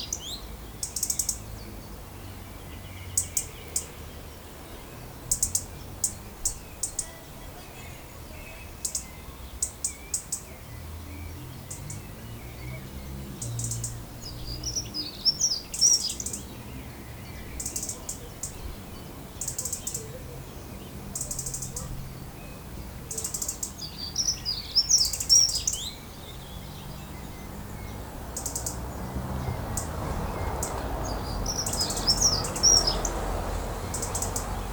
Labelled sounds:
Dunnock (Prunella modularis)
- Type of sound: song